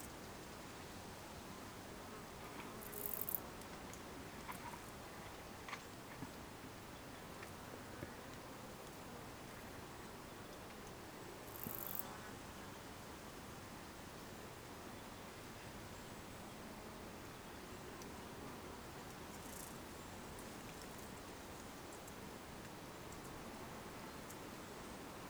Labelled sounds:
Apennine Saddle Bush-cricket (Ephippiger perforatus)
- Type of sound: calling song